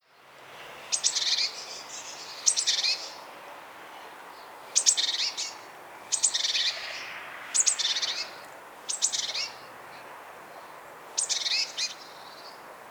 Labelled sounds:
Great Tit (Parus major)
- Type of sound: call, imitation
- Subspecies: major
- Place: Ballan-Miré, Indre-et-Loire, Centre, France
- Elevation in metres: 90
- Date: 2014-12-25 10:30
- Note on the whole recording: Imitating a nearby Blue tit (Cyanistes caeruleus) which can be heard in the background